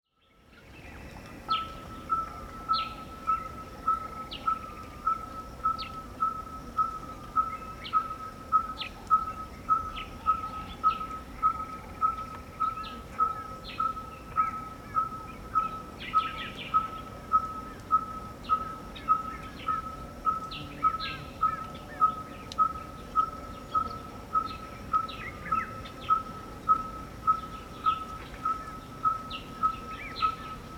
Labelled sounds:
Yellow-fronted Tinkerbird (Pogoniulus chrysoconus)
- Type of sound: song
- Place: Kafue National Park, Zambia
- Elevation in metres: 1100
- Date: 2023-08-24 07:00